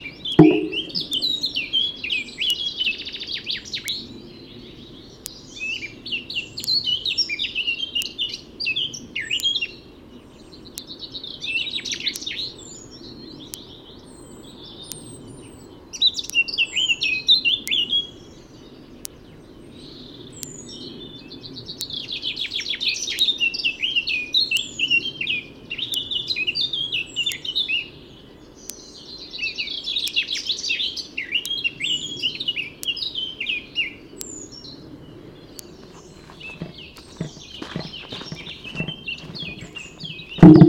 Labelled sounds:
Eurasian Blackcap (Sylvia atricapilla)
- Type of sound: song
- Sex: male
- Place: Wassenaar, Wassenaar, Zuid-Holland, Netherlands
- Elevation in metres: 10
- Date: 2020-05-22 06:33